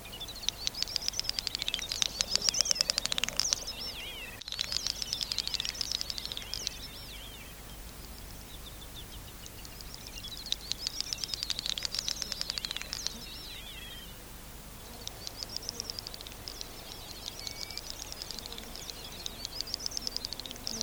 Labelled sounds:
Great Snipe (Gallinago media)
- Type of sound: song